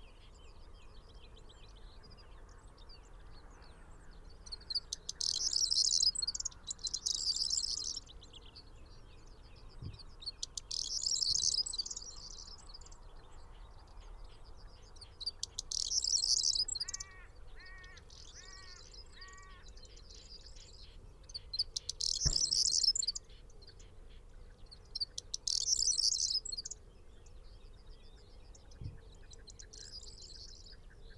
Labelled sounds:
Corn Bunting (Emberiza calandra)
- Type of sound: song